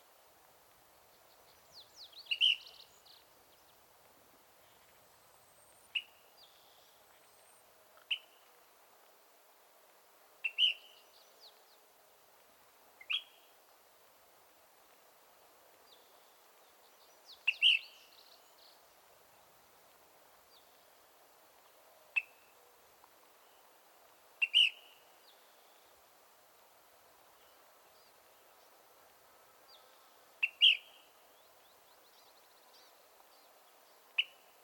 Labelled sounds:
Ash-throated Flycatcher (Myiarchus cinerascens)
- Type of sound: call